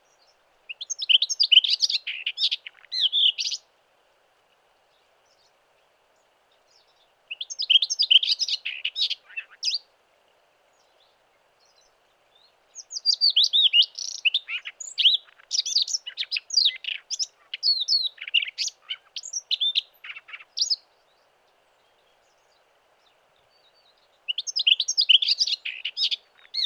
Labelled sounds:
Siberian Rubythroat (Calliope calliope)
- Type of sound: song